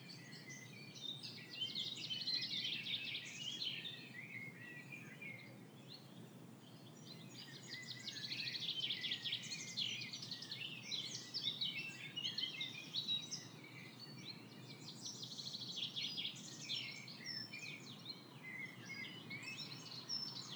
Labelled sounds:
Eurasian Blackcap (Sylvia atricapilla)